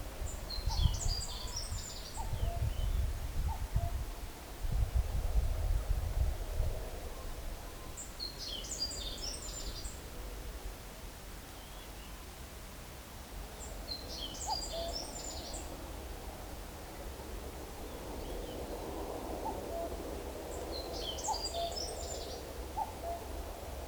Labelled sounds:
Black-faced Bunting (Emberiza spodocephala)